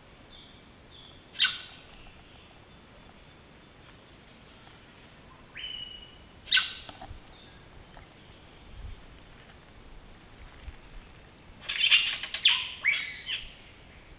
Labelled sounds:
Tooth-billed Bowerbird (Scenopoeetes dentirostris)
- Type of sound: song